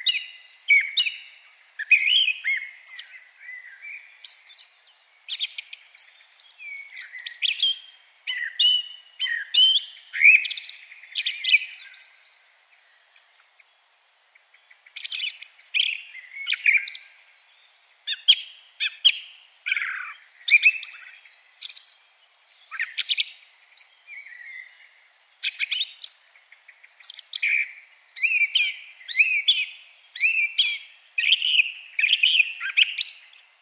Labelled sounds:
Song Thrush (Turdus philomelos)